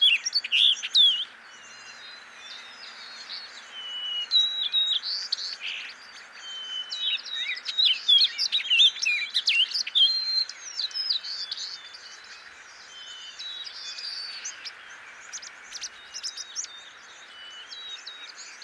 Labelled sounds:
Orchard Oriole (Icterus spurius)
- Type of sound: song